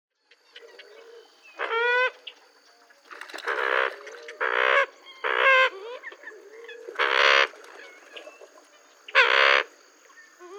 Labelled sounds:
American Coot (Fulica americana)
- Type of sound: call
- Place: Orlando Wetlands, Christmas, Orange County, Florida, United States
- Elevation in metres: 0
- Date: 2013-11-10 08:52
- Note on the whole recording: a few calling in marsh among a dozen feeding coots